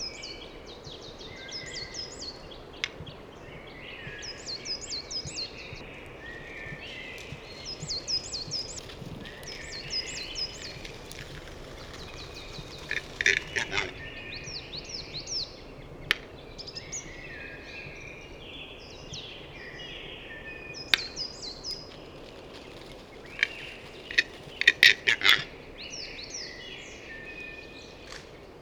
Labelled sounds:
Western Capercaillie (Tetrao urogallus)
- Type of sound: song